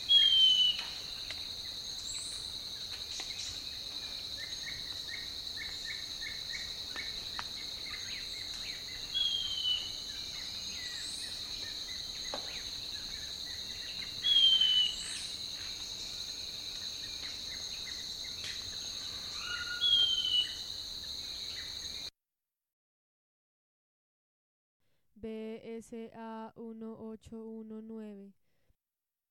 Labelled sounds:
Collared Gnatwren (Microbates collaris)